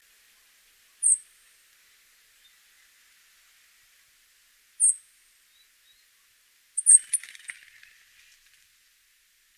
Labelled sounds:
Yellow-scarfed Tanager (Iridosornis reinhardti)
- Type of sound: call
- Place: Carpish Tunnel, Huánuco, Peru
- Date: 2008-07-30 12:00
- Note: ID certainty 80%. (Archiv. tape 534 side A track 1 seq. A)